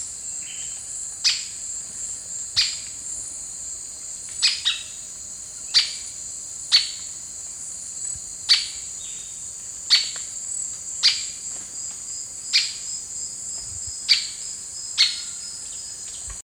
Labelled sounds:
Olive-backed Foliage-gleaner (Automolus infuscatus)
- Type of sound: call